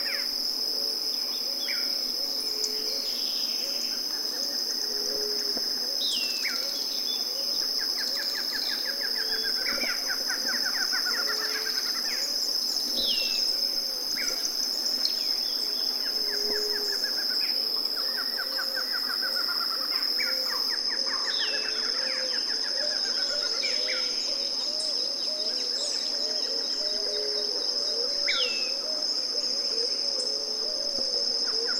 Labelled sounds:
Greenish Elaenia (Myiopagis viridicata)
- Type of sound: song